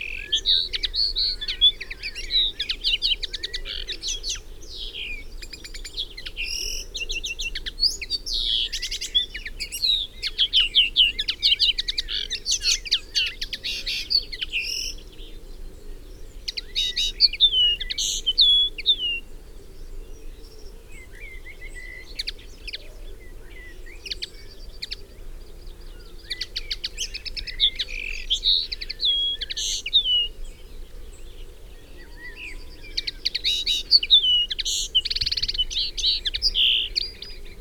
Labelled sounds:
Common Linnet (Linaria cannabina)